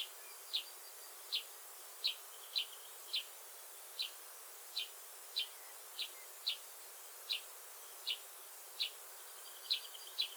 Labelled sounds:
Eurasian Tree Sparrow (Passer montanus)